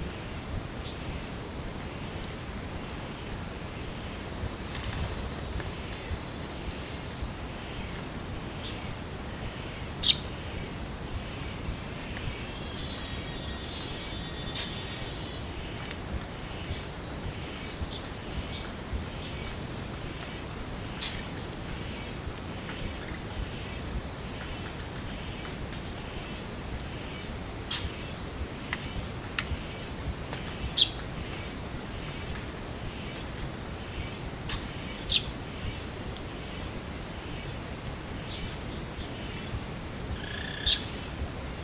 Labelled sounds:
Rufous Gnateater (Conopophaga lineata)
- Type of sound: call